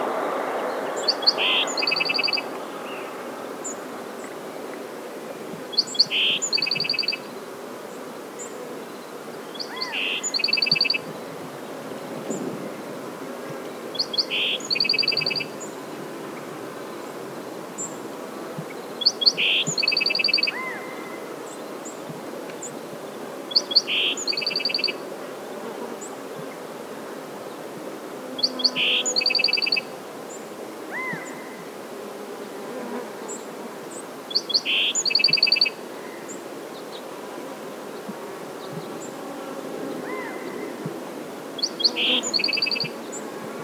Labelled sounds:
Black-throated Sparrow (Amphispiza bilineata)
- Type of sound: call
- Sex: male
- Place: Bob's Gap, Los Angeles County, California, United States
- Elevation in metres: 1200
- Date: 2020-04-26 09:29
- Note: Recorded in Joshua tree-juniper woodland.. Equipment: Sony PCM-M10 recorder, Sennheiser ME62 microphone, and a Telinga 22 inch parabola hand-held